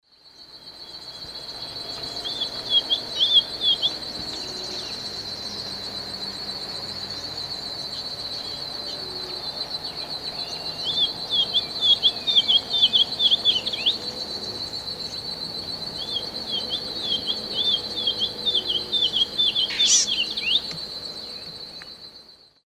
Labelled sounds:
Olive-crowned Yellowthroat (Geothlypis semiflava)
- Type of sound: song
- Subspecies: semiflava
- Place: El Oro: upper Buenaventura reserve, Ecuador
- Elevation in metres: 900